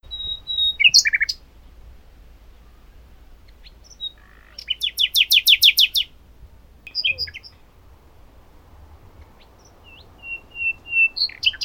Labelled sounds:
Common Nightingale (Luscinia megarhynchos)
- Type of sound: song
- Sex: male
- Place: Yahyalı, Kayseri, Turkey
- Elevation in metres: 1300
- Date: 2017-06-22 16:00